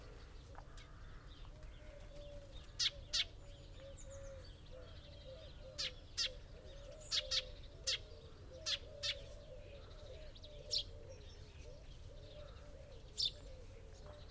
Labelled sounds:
Eurasian Tree Sparrow (Passer montanus)
- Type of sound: call
- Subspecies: montanus
- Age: adult
- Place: Ryedale District, (near Helperthorpe), North Yorkshire, England, United Kingdom
- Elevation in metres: 80
- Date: 2020-01-19 08:16
- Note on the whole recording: Tree sparrow call ... lavalier mics clipped to bush ... not filtered ... background noise ... taken from extended recording